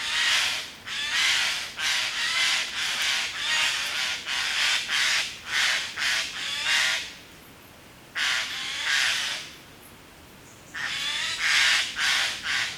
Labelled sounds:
Eurasian Jay (Garrulus glandarius)
- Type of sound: call